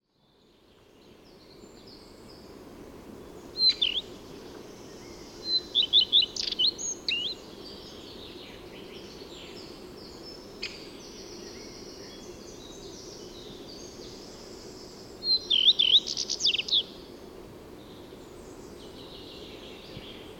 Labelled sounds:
Common Redstart (Phoenicurus phoenicurus)
- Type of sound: song
- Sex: male
- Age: adult
- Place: Lektorsstigen (near Stockholm), Stockholm Municipality, Stockholms län, Sweden
- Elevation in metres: 20
- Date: 2023-06-25 06:30